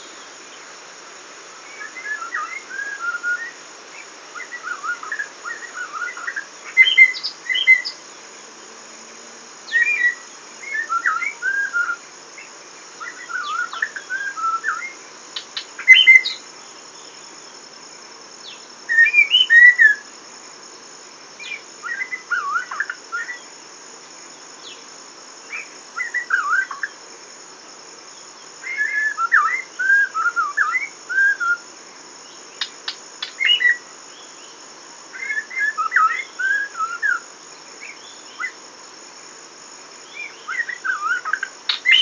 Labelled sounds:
White-crowned Shama (Copsychus stricklandii)
- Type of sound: song
- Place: Poring Hot Springs, Sabah, Borneo, Malaysia
- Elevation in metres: 460
- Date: 2014-01-09 17:02